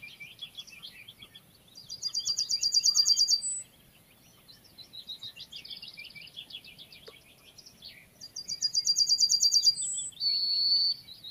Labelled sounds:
Yellowhammer (Emberiza citrinella)
- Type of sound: song